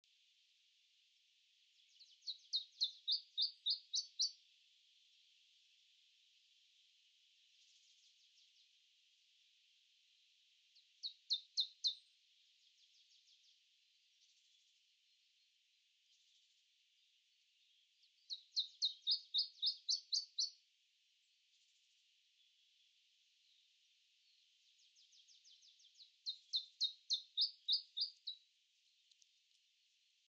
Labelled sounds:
Iberian Chiffchaff (Phylloscopus ibericus)
- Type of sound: song
- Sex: male
- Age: adult
- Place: Stadtwaldsee, Bremen, Germany
- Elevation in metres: 0
- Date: 2020-04-20 09:00
- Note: Recorded with Iphone. High passed Filter 3kHz, Low passed Filter 6,3kHz. Noice supression 9db